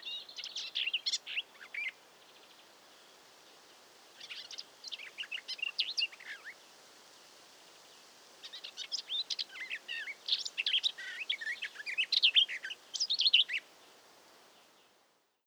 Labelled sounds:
Garden Warbler (Sylvia borin)
- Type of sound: song